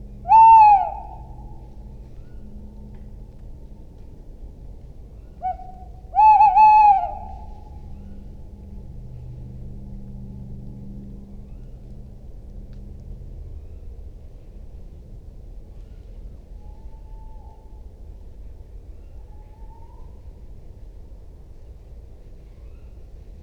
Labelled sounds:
Tawny Owl (Strix aluco)
- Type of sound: song